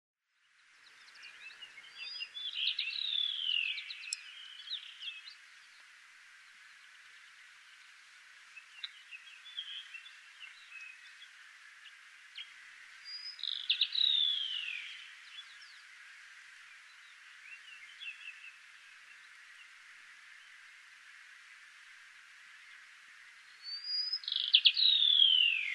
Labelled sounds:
African Rock Pipit (Anthus crenatus)
- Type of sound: song
- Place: Sani Pass road, Kwazulu-Natal, South Africa
- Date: 2014-10-28 11:00